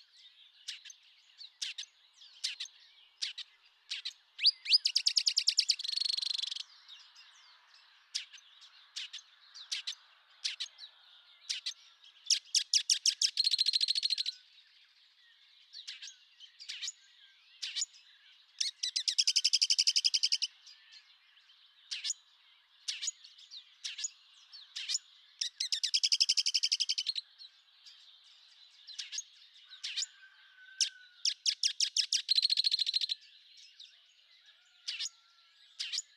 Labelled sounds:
White-throated Towhee (Melozone albicollis)
- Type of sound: song